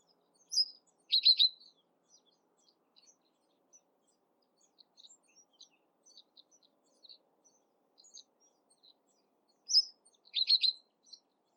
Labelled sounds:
Cape Wagtail (Motacilla capensis)
- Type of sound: call
- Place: Klerksdorp, Southern DC, North West, South Africa
- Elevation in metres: 1300
- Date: 2018-05-11 06:30